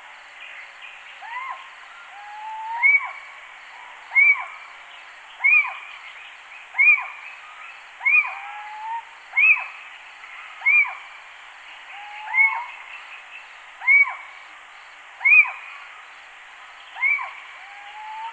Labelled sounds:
Little Owl (Athene noctua)